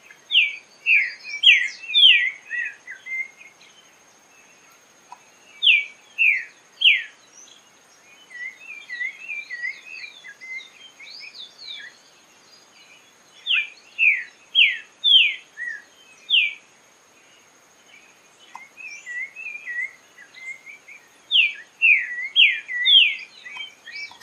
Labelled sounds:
Green-winged Saltator (Saltator similis)
- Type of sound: song
- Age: adult
- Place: Parque Estadual do Esphinillo Barra do Quaraí, Brazil
- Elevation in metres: 70
- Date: 2021-11-04 16:38